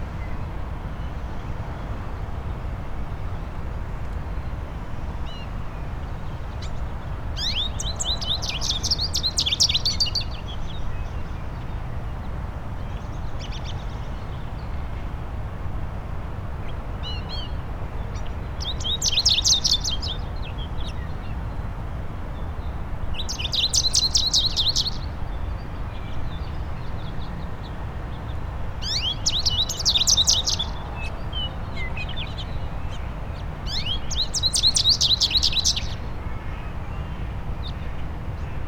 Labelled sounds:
American Goldfinch (Spinus tristis)
- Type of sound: song